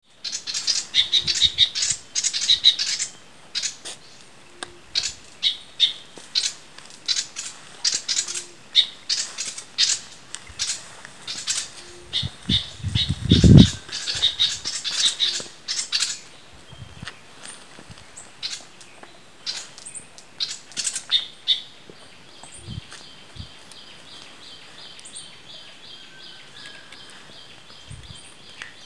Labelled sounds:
Sepia-brown Wren (Cinnycerthia olivascens)
- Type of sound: dawn song, song
- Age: adult
- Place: Bellavista Cloud Forest Reserve, Ecuador
- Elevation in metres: 2200
- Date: 2019-10-24 06:57